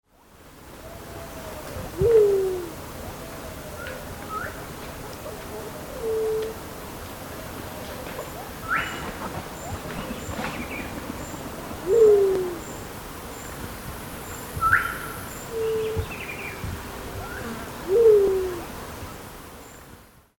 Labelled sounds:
Ochre-bellied Dove (Leptotila ochraceiventris)
- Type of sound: song
- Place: Manabí: "Tito Santos Biological Station", Ecuador
- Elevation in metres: 300
- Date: 2002-05-15 16:37